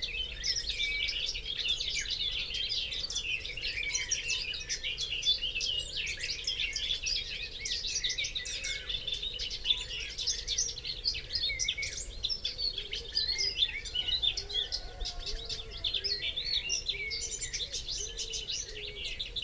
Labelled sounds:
Garden Warbler (Sylvia borin)
- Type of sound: song